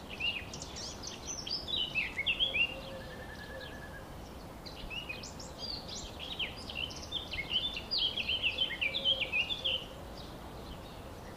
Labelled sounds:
Eurasian Blackcap (Sylvia atricapilla)
- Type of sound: song